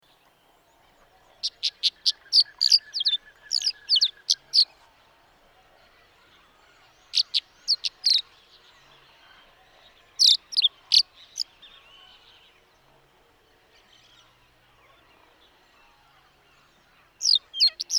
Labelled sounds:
Brown-chested Martin (Progne tapera)
- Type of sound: song
- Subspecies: fusca
- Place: Brazil Pousada Piuval, Transpantaneira km 12, MT, Brazil
- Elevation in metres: 120
- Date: 2012-10-11 07:20